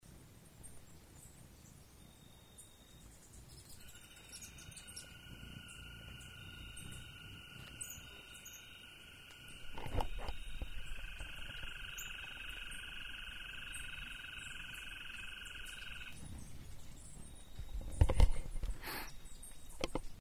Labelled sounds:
Spillmann's Tapaculo (Scytalopus spillmanni)
- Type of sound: song
- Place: Reserva Natural Mesenia - Paramillo, Colombia
- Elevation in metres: 2550
- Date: 2013-07-12 14:00